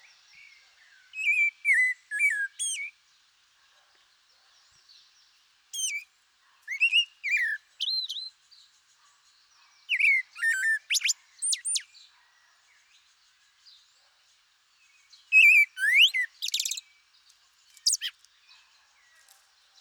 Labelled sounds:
Rufous-backed Thrush (Turdus rufopalliatus)
- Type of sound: song
- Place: Coyoacán (near Ciudad de México), Ciudad de México, Mexico
- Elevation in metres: 2200
- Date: 2021-05-17 11:00